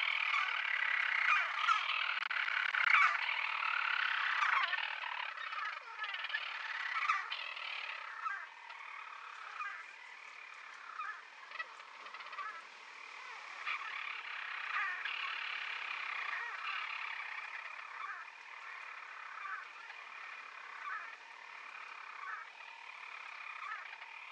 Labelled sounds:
European Storm Petrel (Hydrobates pelagicus)